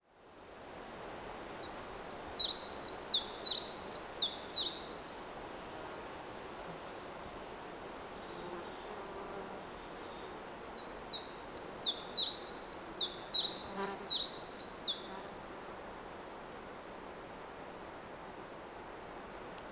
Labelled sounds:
Common Chiffchaff (Phylloscopus collybita)
- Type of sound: song
- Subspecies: collybita
- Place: Saint-Agnan-en-Vercors, Drôme, Rhône-Alpes, France
- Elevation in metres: 1500
- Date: 2015-06-19 16:00